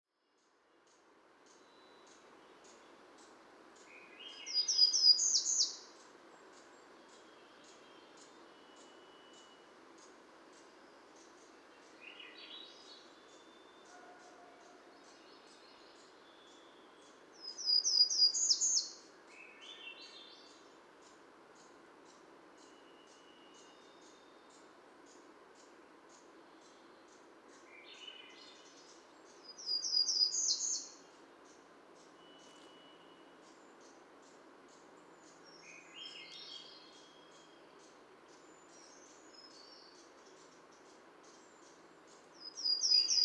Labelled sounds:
Townsend's Warbler (Setophaga townsendi)
- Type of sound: song
- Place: Kenai NP, Alaska, United States
- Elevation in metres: 1500
- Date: 2017-06-18 09:32